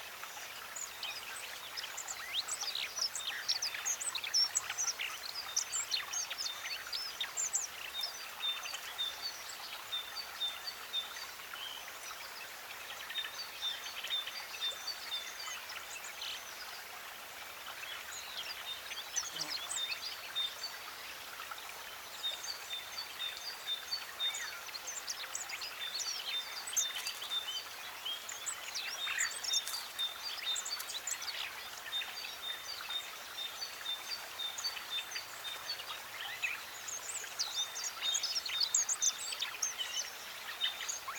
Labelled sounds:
Dunnock (Prunella modularis)
- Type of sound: subsong